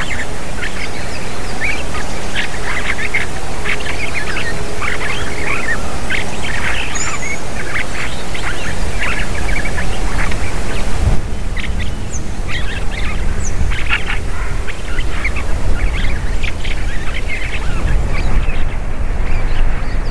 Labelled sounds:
Fieldfare (Turdus pilaris)
- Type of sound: song